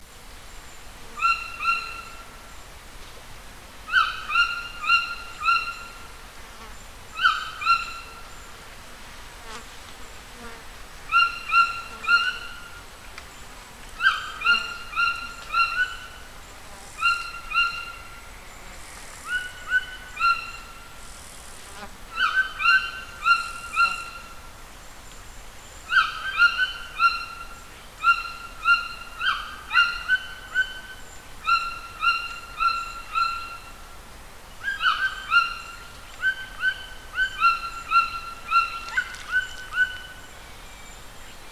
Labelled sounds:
White-throated Toucan (Ramphastos tucanus)
- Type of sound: song
- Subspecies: tucanus
- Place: La Sirena, El Palmar, Bolivar, Venezuela
- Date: 2003-08-05 17:00
- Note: ID certainty 100%. (Archiv. tape 176 side A track 31 seq. A)